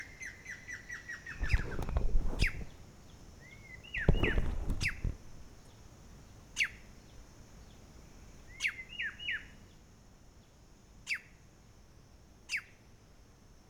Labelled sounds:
White-lined Antbird (Myrmoborus lophotes)
- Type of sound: ? song
- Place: Peru
- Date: 2009-07-28